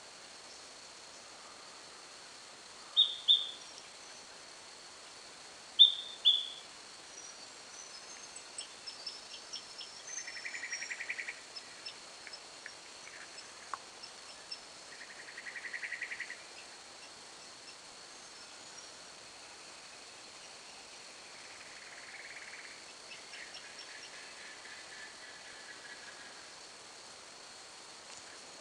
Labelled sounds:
White-throated Treecreeper (Cormobates leucophaea)
- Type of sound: song